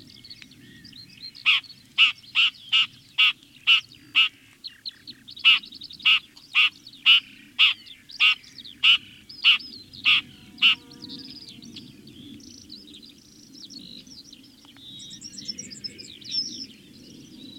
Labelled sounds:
Red-backed Shrike (Lanius collurio)